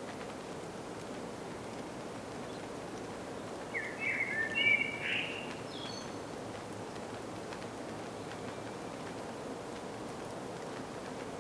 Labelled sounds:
Common Blackbird (Turdus merula)
- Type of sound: song